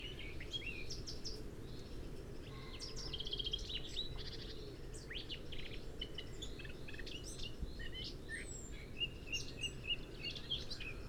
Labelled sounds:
Eurasian Blackcap (Sylvia atricapilla)
- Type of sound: song
- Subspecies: atricapilla
- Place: Ryedale District, (near West Lutton), North Yorkshire, England, United Kingdom
- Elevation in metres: 100
- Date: 2019-04-09 06:53